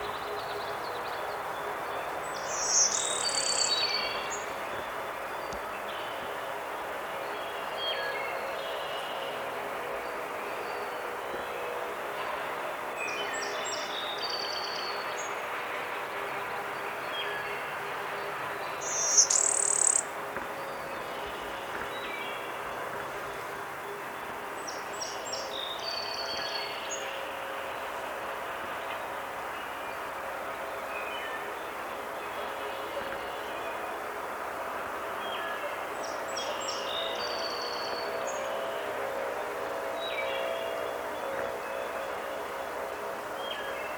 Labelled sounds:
Blue-winged Warbler (Vermivora cyanoptera)
- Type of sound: song
- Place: Irwin Prairie SNP, Ohio, United States
- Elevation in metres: 200
- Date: 2018-05-07 20:20